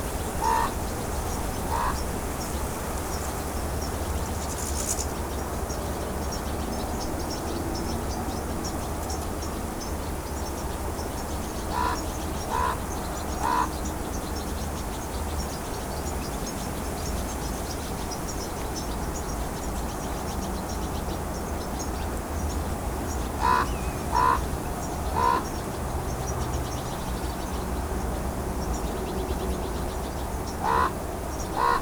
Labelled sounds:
Northern Raven (Corvus corax)
- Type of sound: flight call